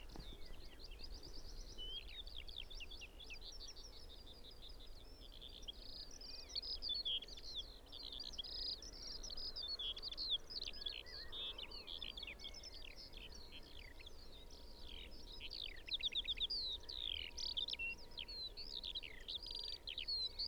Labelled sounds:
Eurasian Skylark (Alauda arvensis)
- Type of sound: song
- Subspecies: arvensis
- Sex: male
- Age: adult
- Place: Ryedale District (near West Lutton), North Yorkshire, England, United Kingdom
- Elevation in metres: 90
- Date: 2022-05-12 06:17